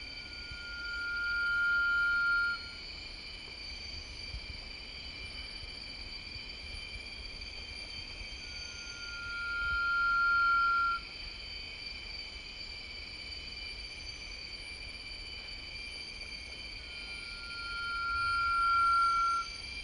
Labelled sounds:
Rail-babbler (Eupetes macrocerus)
- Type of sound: call
- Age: adult
- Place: Panti Bird Sanctuary, Johor, Malaysia
- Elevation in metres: 10
- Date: 2022-08-21 13:55